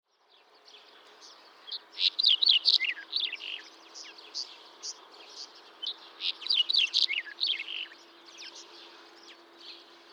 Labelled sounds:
Black-headed Bunting (Emberiza melanocephala)
- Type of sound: song
- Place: Arzanjan, Tashk, Fars Province, Iran
- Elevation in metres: 1600
- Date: 2017-04-08 08:16